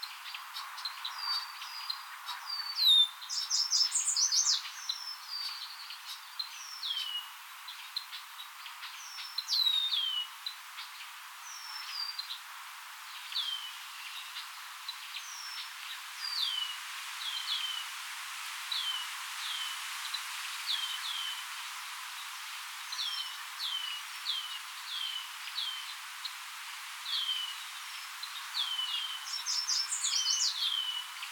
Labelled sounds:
Chestnut-sided Warbler (Setophaga pensylvanica)
- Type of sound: song